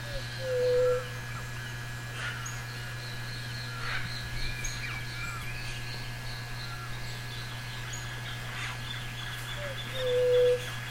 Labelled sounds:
White-tipped Dove (Leptotila verreauxi)
- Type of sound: song
- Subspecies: decipiens
- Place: Pouso Alegre, Mato Grosso, Brazil
- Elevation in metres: 120
- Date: 2017-07-20 06:15